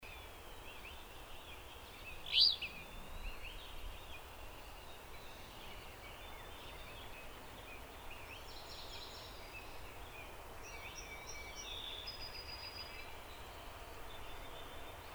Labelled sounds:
Alder Flycatcher (Empidonax alnorum)
- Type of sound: call
- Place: Elkins Park, PA, United States
- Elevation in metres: 60
- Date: 2015-05-21 07:15